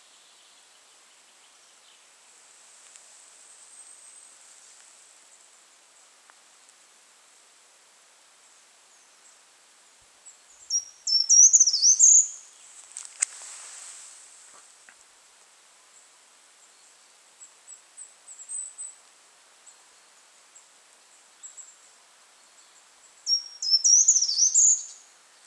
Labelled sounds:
Short-toed Treecreeper (Certhia brachydactyla)
- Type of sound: song